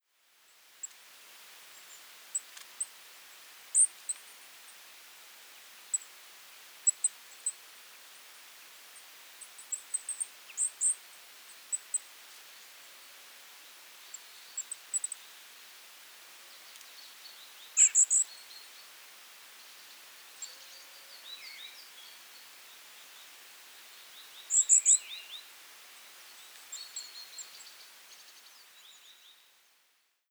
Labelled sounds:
Goldcrest (Regulus regulus)
- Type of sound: call
- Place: Sääre, Saaremaa Parish, Saare County, Estonia
- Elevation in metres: 0
- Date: 2021-10-14 11:00
- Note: Various calls from a migrating bird. HPF NR